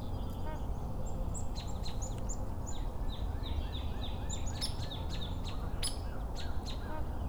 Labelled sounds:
Trumpeter Swan (Cygnus buccinator)
- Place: Bush Lake Park - Picnic Shelter #3 (near Minneapolis), Hennepin County, Minnesota, United States
- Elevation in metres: 260
- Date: 2021-04-04 08:00